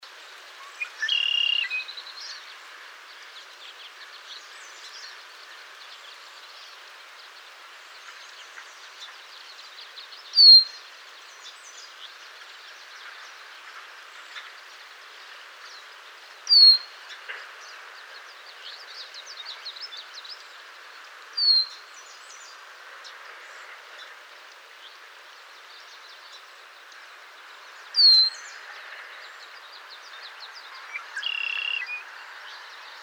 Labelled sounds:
Red-winged Blackbird (Agelaius phoeniceus)
- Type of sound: call, song
- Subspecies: arctolegus
- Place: Stewart, British Columbia, Canada
- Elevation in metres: 20
- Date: 2014-06-23 09:30